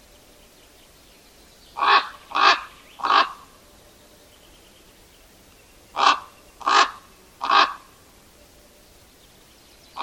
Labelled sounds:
Northern Raven (Corvus corax)
- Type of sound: call